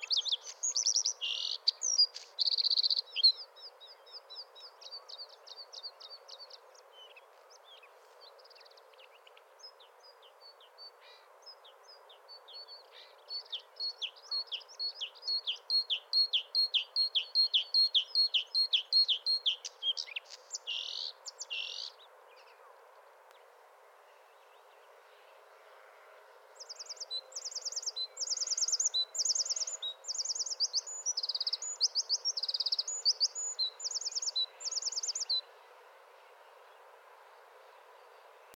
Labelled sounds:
Bluethroat (Luscinia svecica)
- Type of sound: song